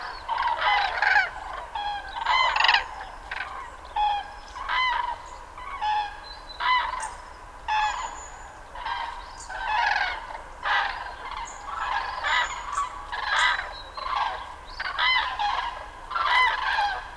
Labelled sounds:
Common Crane (Grus grus)
- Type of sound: call
- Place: Campuzan, Hautes-Pyrénées, Occitanie, France
- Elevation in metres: 260
- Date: 2020-01-02 10:40